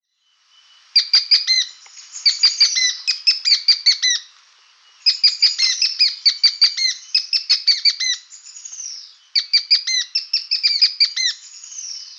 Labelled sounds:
Rusty-headed Spinetail (Synallaxis fuscorufa)
- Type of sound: song
- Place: Santa Marta Lorenzo road, Magdalena, Colombia
- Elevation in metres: 500
- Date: 1994-01-03 06:45
- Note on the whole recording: ID certainty 100%. (Archiv. tape 24 side A track 40 seq. A)